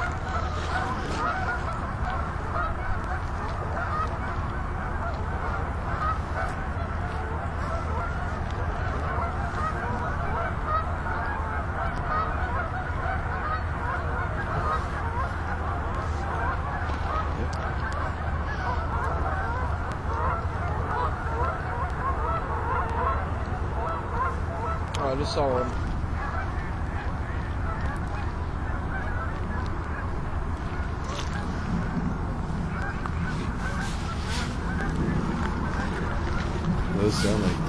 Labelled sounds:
Canada Goose (Branta canadensis)
- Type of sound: call